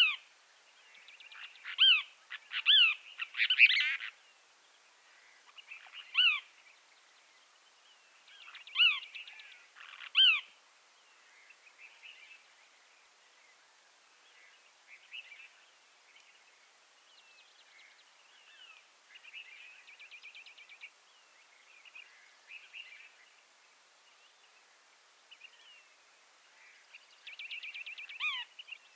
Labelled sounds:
Cassin's Kingbird (Tyrannus vociferans)